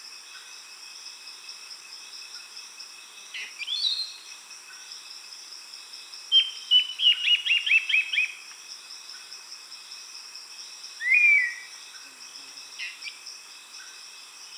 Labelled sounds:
Lawrence's Thrush (Turdus lawrencii)
- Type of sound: song